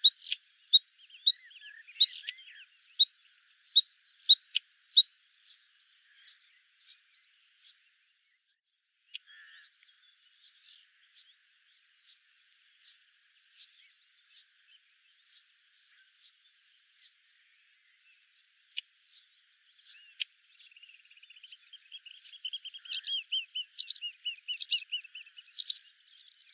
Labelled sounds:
Bluethroat (Luscinia svecica)
- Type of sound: alarm call